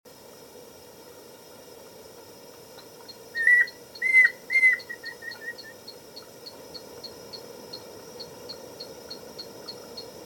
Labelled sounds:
White-bellied Antpitta (Grallaria hypoleuca)